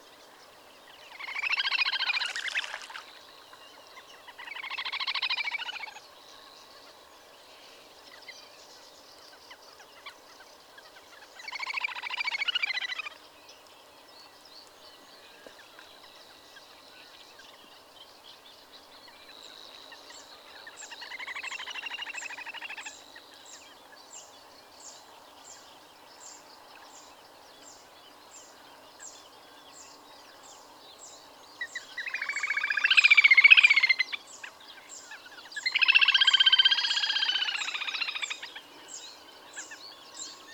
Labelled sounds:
Little Grebe (Tachybaptus ruficollis)
- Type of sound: song
- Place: Saint-Vigor-d'Ymonville, Seine-Maritime, Normandie, France
- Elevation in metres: 0
- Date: 2019-05-01 10:30
- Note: Recorded with Tascam DR05 and parabole Wildtroncis. PK20